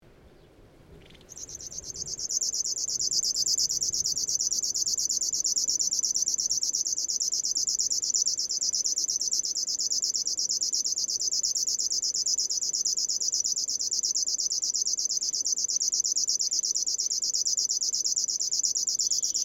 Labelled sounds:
River Warbler (Locustella fluviatilis)
- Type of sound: song
- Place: Horni Lipka, Kralicky Sneznik Mts., Eastern Bohemia, Czech Republic
- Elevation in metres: 600
- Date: 2008-07-05 18:14